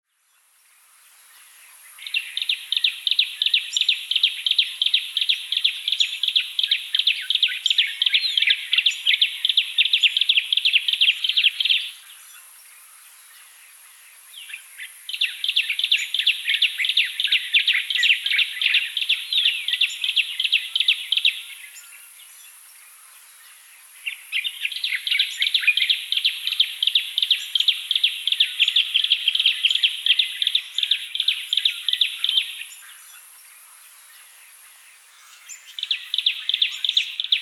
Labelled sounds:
Mountain Masked Apalis (Apalis personata)
- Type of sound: song
- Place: Mubwindi trail, Ruhija, Bwindi Impenetrable Forest, Uganda
- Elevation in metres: 2200
- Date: 2015-02-27 07:50